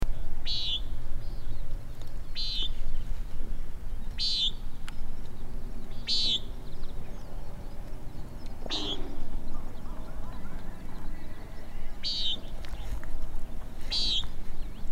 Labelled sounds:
Common Nighthawk (Chordeiles minor)
- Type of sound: song
- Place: Konza Prairie Nature Preserve, Riley County, Kansas, United States
- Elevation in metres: 320
- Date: 2017-05-12 05:30
- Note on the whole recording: Overhead bird at first light with flight displays and regular 'peent' vocalizations. Full moon the prior evening